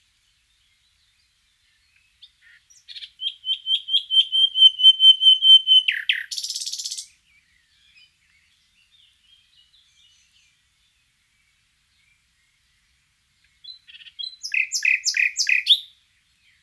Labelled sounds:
Common Nightingale (Luscinia megarhynchos)
- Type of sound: song